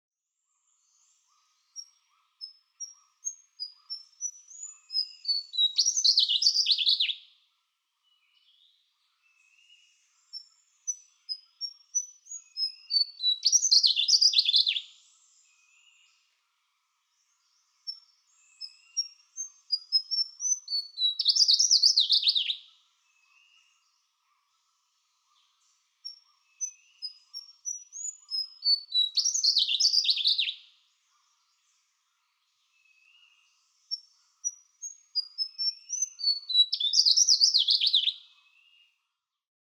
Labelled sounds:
Slaty-bellied Tesia (Tesia olivea)
- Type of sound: song
- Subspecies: chiangmaiensis
- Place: Tambon Khlong Nam Lai, Amphoe Khlong Lan, Chang Wat Kamphaeng Phet, Thailand
- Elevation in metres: 1300
- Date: 2016-02-19 08:00